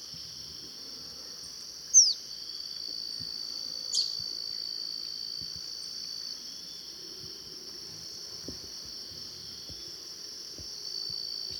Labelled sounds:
Social Flycatcher (Myiozetetes similis)
- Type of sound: call